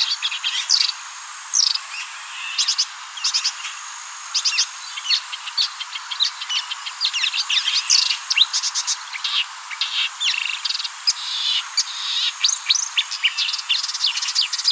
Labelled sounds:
Marsh Warbler (Acrocephalus palustris)
- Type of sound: song